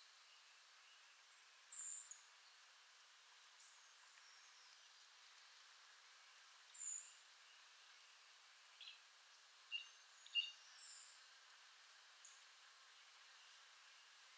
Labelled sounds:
Brown-backed Solitaire (Myadestes occidentalis)
- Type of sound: song